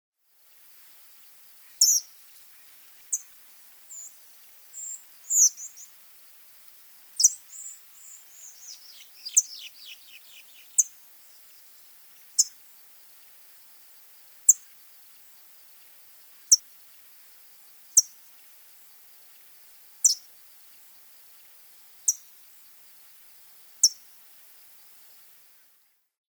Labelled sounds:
California Towhee (Melozone crissalis)
- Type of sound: call
- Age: adult
- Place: Indian Valley Rd, Monterey County, California, United States
- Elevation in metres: 500
- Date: 2022-04-06 09:48